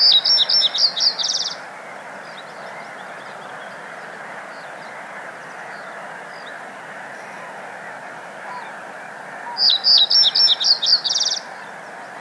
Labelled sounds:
Common Reed Bunting (Emberiza schoeniclus)
- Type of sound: call